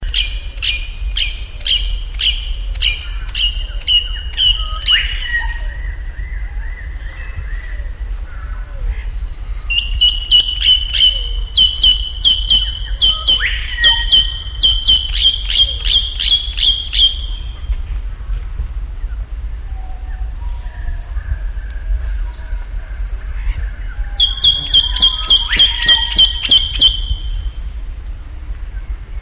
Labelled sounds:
Red-cheeked Parrot (Geoffroyus geoffroyi)
- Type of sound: call
- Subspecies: aruensis
- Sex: female
- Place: Kuala Kencana, Freeport, Papua, Indonesia
- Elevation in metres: 170
- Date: 1997-01-21 08:41